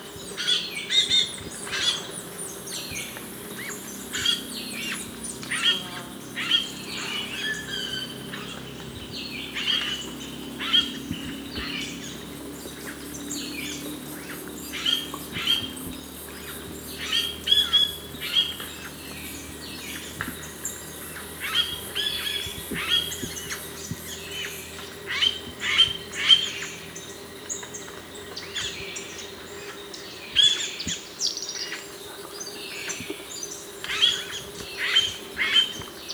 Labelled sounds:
Southern Mountain Cacique (Cacicus chrysonotus)